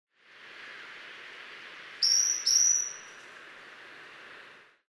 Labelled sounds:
Bornean Whistling Thrush (Myophonus borneensis)
- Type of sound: call
- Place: Mount Kinabalu lower slopes, Sabah, Borneo, Malaysia
- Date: 2017-02-04 06:45